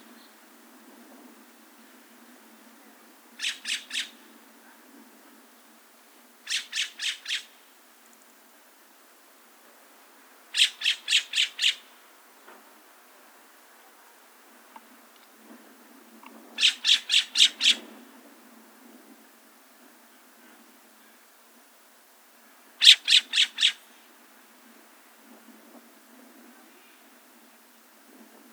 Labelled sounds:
Woodhouse's Scrub Jay (Aphelocoma woodhouseii)
- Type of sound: call